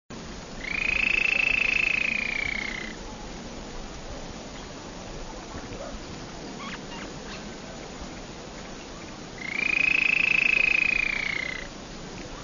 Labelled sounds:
Caatinga Antwren (Herpsilochmus sellowi)
- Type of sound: song
- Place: Boa Nova, Wet Forest, state of Bahia, Brazil
- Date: 1998-07-18